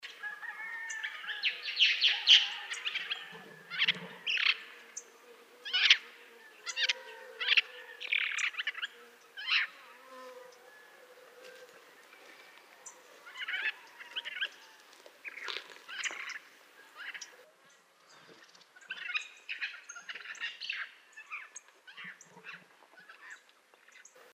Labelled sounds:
White-fronted Amazon (Amazona albifrons)
- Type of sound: call
- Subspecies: saltuensis
- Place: Las Cabras, Álamos, Sonora, Mexico
- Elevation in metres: 300
- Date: 2014-12-18 08:01
- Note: five birds in flight, interval altered at 0:18